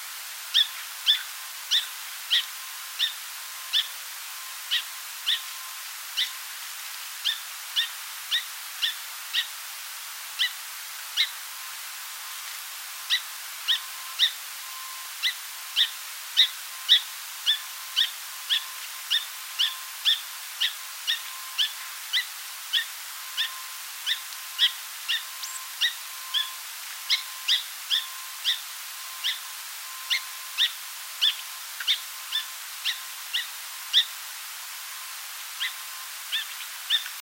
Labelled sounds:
Song Sparrow (Melospiza melodia)
- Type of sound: call